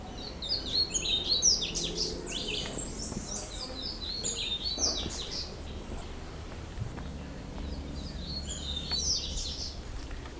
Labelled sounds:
Yellow-bellied Seedeater (Sporophila nigricollis)
- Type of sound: song
- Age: adult
- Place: Aguiarnópolis, Chácara particular, Tocantins, Brazil
- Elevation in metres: 150
- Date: 2022-12-05 9:29
- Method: in the hand